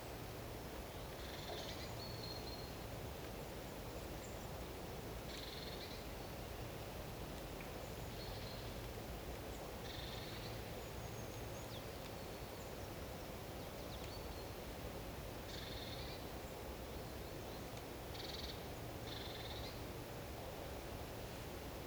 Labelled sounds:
Great Tit (Parus major)
- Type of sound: call